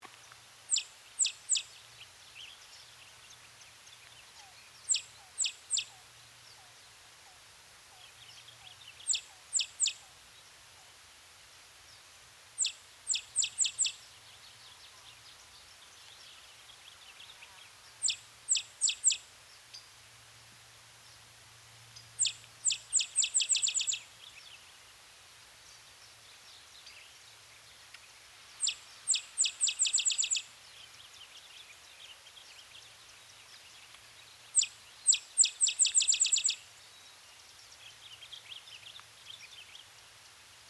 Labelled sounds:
Rufous-winged Sparrow (Peucaea carpalis)
- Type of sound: song
- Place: Proctor Rd, Pima County, Arizona, United States
- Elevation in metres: 1300
- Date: 2019-07-21 05:30